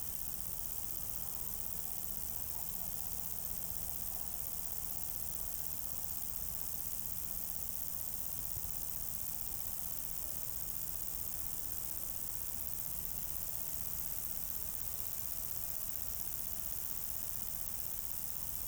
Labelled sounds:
Eurasian meadow katydid (Conocephalus dorsalis)
- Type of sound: calling song
- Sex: male
- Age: adult
- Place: Botshol, Netherlands
- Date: 1991-08-21